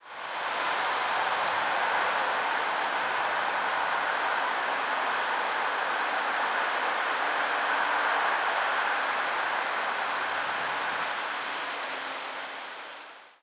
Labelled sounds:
Dunnock (Prunella modularis)
- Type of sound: aberrant, call
- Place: Puotila, Helsinki, Uusimaa, Finland
- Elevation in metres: 10
- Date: 2022-09-27 10:00